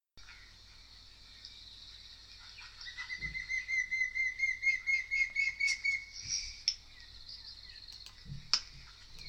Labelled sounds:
Pallid Cuckoo (Cacomantis pallidus)
- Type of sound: song
- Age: adult
- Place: Yackandandah, Indigo Shire, Victoria, Australia
- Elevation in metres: 340
- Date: 2017-11-23 18:30